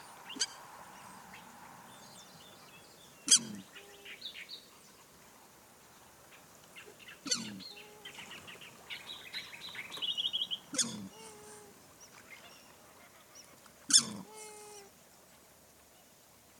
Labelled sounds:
Australasian Swamphen (Porphyrio melanotus)
- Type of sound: call
- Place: Lake Cargelligo, Lachlan Shire Council, New South Wales, Australia
- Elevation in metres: 150
- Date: 2019-10-02 07:30